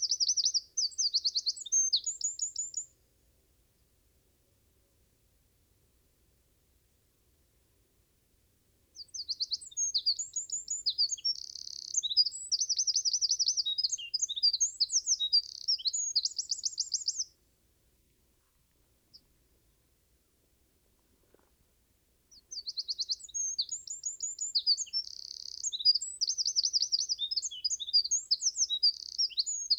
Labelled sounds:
Eurasian Wren (Troglodytes troglodytes)
- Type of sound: song